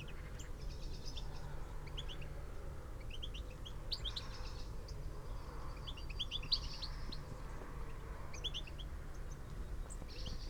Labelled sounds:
European Goldfinch (Carduelis carduelis)